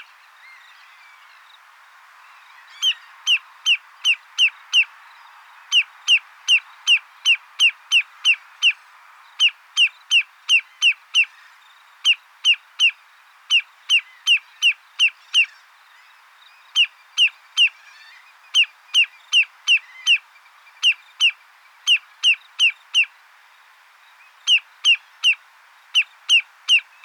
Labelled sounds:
Lesser Yellowlegs (Tringa flavipes)